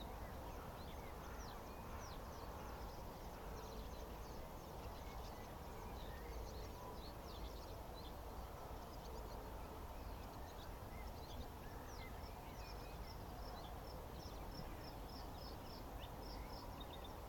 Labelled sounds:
Bluethroat (Luscinia svecica)
- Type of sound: song
- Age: adult
- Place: Peine (near Ilsede), Niedersachsen, Germany
- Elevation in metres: 60
- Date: 2021-05-08 07:20
- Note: Olympus LS-P2 - recording not modified. Recorded at lowlands with dense reed